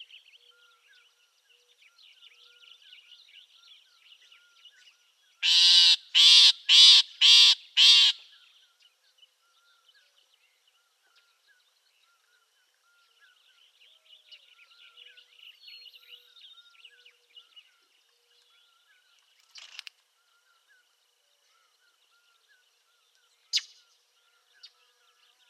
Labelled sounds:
Loggerhead Shrike (Lanius ludovicianus)
- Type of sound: dawn calling